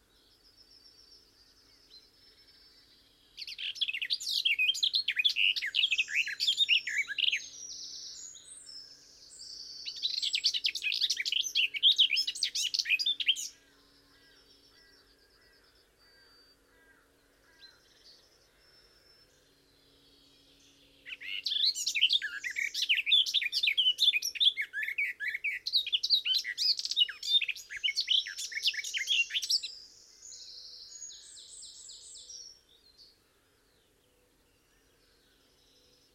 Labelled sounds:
Garden Warbler (Sylvia borin)
- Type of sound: song